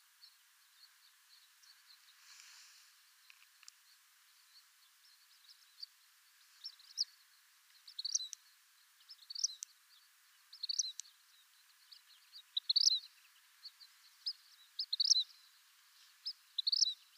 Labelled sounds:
Vermilion Flycatcher (Pyrocephalus obscurus)